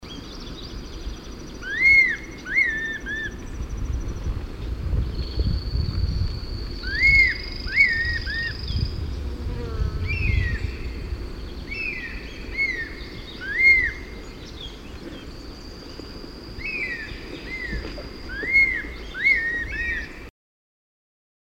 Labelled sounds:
Ochraceous Attila (Attila torridus)
- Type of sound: call
- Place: El Oro: Reserva Buenaventura 9 km WNW Piñas, Ecuador
- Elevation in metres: 900
- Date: 1991-12-08